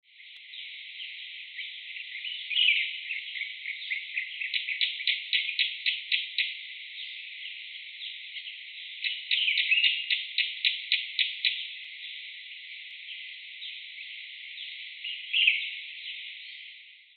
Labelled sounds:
Slender-billed Greenbul (Stelgidillas gracilirostris)
- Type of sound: song
- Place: Gwassi Hills, Kenya
- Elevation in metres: 1850
- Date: 2014-11-04 09:45